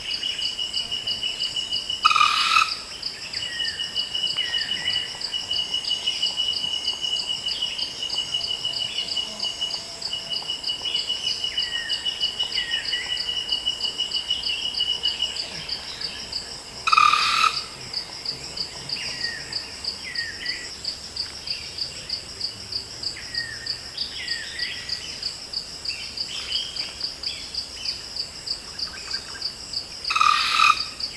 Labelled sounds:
Rufous-sided Broadbill (Smithornis rufolateralis)
- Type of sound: flight call
- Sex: male
- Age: adult
- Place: Kakum NP (walkway), Ghana
- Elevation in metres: 220
- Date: 2019-11-06 12:30
- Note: An adult performing its vertical display off a horizontal perch, roughly 5m high in the canopy